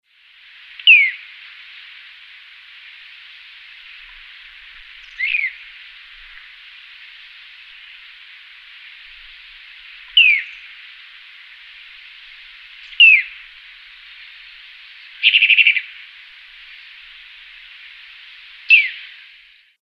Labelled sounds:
Large Elaenia (Elaenia spectabilis)
- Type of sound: song
- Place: Villa La Punta, Sierras de Guasayan, Santiago del Estero, Argentina
- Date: 2003-02-21